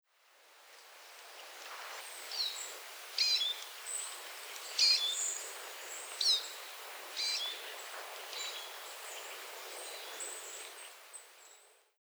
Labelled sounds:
Eurasian Siskin (Spinus spinus)
- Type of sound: call, flight call
- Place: Naturpark Stromberg-Heuchelberg, Baden-Württemberg, Germany
- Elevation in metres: 380
- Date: 2014-11-08
- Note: Noon in mixed forest